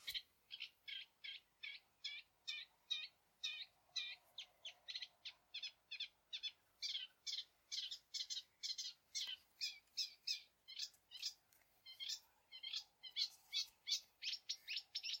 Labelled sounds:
Eurasian Reed Warbler (Acrocephalus scirpaceus)
- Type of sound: song
- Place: Har Hanegev Hatzfoni (near Yeruham), Be'er Sheva, South District, Israel
- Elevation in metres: 460
- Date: 2018-03-26 05:30
- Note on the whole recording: Marsh frog also in the background